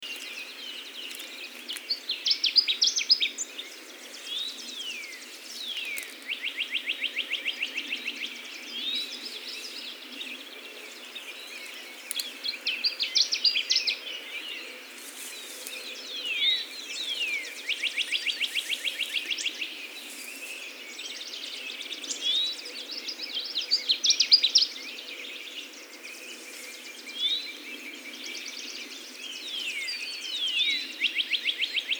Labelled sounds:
Connecticut Warbler (Oporornis agilis)
- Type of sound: call, song
- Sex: male
- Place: Elsen's Hill, DuPage County, Illinois, United States
- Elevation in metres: 240
- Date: 2017-05-23 06:51